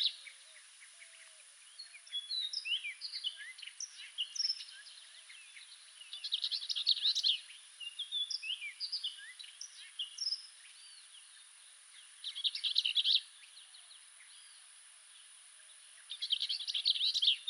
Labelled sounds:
Bell's Vireo (Vireo bellii)
- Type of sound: song